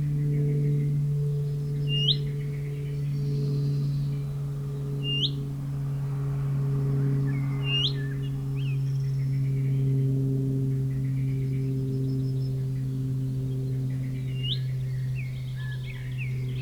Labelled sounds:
Willow Warbler (Phylloscopus trochilus)
- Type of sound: call